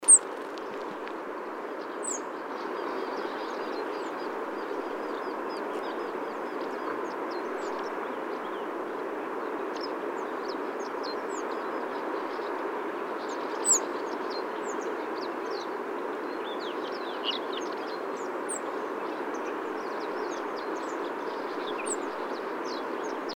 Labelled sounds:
Godlewski's Bunting (Emberiza godlewskii)
- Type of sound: call
- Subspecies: godlewskii
- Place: near Uliastai, Mongolia
- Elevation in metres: 2560
- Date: 2013-05-29 08:50